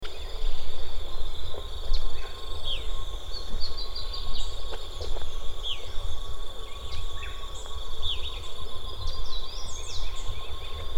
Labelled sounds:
Short-tailed Antthrush (Chamaeza campanisona)
- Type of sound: song
- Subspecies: tshororo
- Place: Forestal Belga (Cruce Caballero), San Pedro, Misiones, Argentina
- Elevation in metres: 420
- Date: 2019-10-12 10:00
- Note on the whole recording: BLL518-13 "AVES ARGENTINAS/AOP Inventario Fauna"